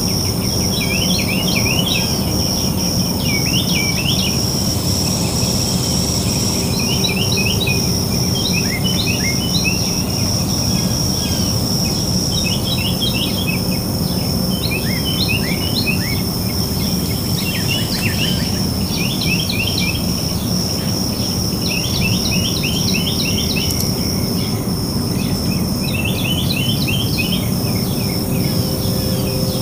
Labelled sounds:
Carolina Wren (Thryothorus ludovicianus)
- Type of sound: song